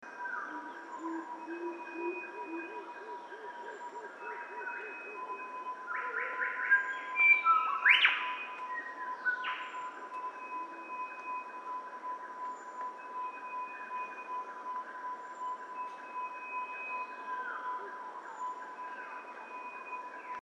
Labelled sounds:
Piping Bellbird (Ornorectes cristatus)
- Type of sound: song
- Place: Varirata National Park, Central Province, Papua New Guinea
- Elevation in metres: 850
- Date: 2016-09-04 12:33
- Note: incomplete song